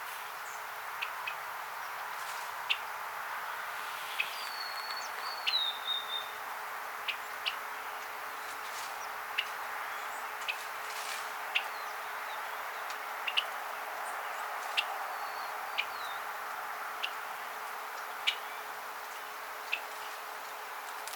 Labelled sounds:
Red-winged Blackbird (Agelaius phoeniceus)
- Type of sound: song